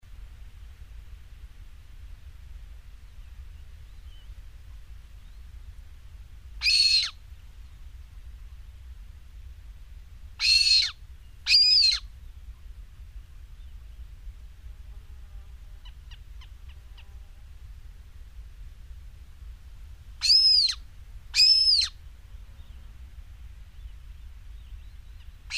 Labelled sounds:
Montagu's Harrier (Circus pygargus)
- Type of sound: call
- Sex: female
- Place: Sierra Norte de Sevilla (near Gerena), Sevilla, Andalucía, Spain
- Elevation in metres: 60
- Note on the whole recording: cortejo de una pareja de la especie en un cultivo de cereal. Día con mucho viento